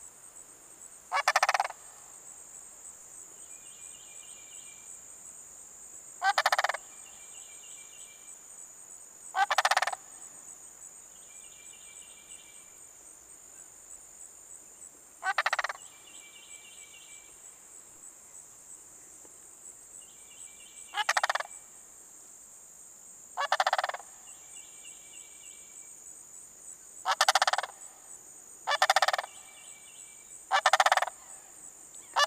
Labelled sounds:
Sandhill Crane (Antigone canadensis)